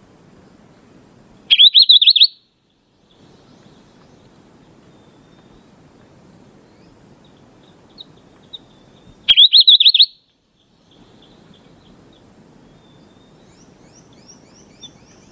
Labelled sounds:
Mishmi Wren-Babbler (Spelaeornis badeigularis)
- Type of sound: song